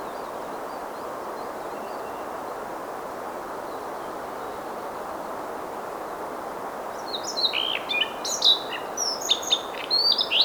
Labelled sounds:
Siberian Rubythroat (Calliope calliope)
- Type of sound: song